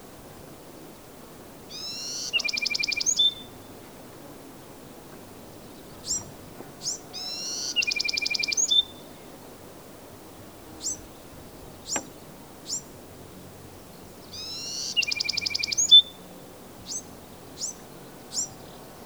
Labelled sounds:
Bewick's Wren (Thryomanes bewickii)
- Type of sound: song